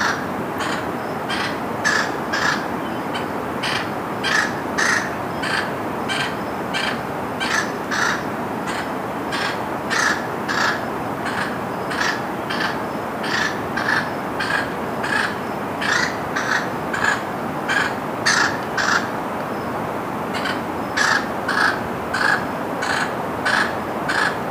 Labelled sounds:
Yellow-browed Toucanet (Aulacorhynchus huallagae)
- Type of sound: song